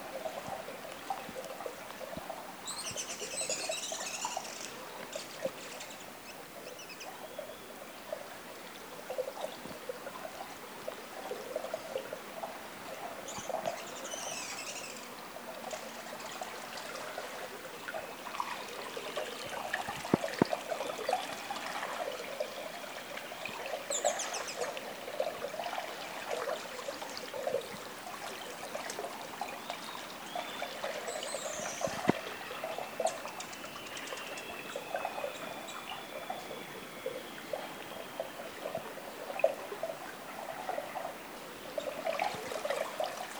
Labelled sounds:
Amazilia Hummingbird (Amazilis amazilia)